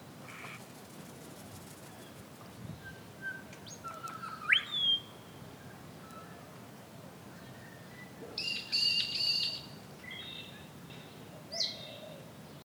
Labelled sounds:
Magpie-lark (Grallina cyanoleuca)
- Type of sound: begging call, call
- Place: Athelstone, Australia
- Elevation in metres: 160
- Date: 2012-12-26 09:30
- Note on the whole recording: Three brids were sitting on power lines. One calls, one makes begging calls. One bird flies off. A final call can be heard in the distance